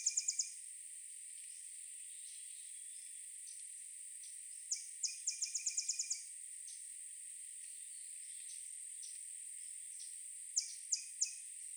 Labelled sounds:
Rufous-winged Sparrow (Peucaea carpalis)
- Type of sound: song